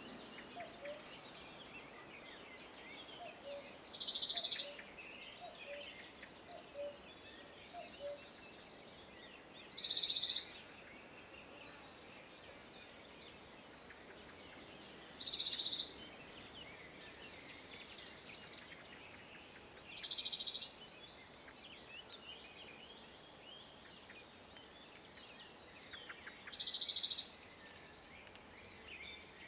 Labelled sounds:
Western Bonelli's Warbler (Phylloscopus bonelli)
- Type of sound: song